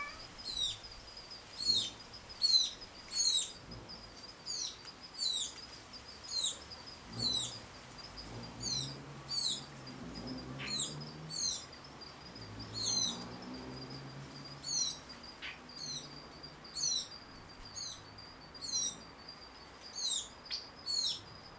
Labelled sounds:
Variable Oriole (Icterus pyrrhopterus)
- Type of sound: call